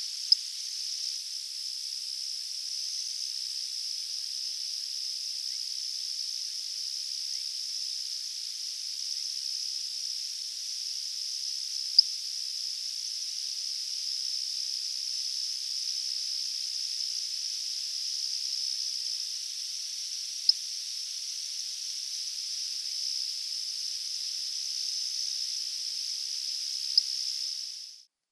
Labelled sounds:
Sickle-winged Nightjar (Eleothreptus anomalus)
- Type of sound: song